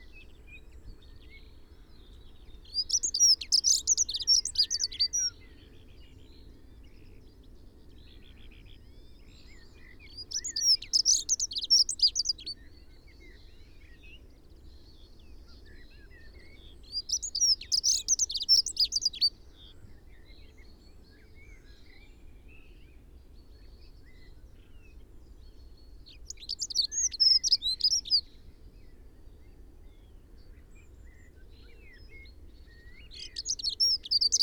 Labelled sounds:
Dunnock (Prunella modularis)
- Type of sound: song
- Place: Ryedale District (near Helperthorpe), North Yorkshire, England, United Kingdom
- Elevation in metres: 90
- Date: 2016-05-11 06:58